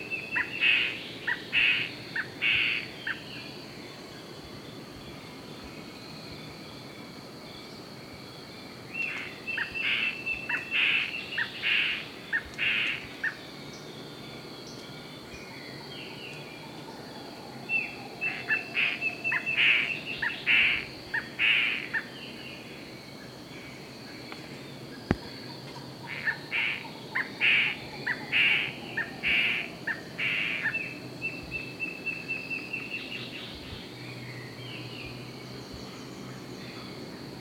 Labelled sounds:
Grey Antbird (Cercomacra cinerascens)
- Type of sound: song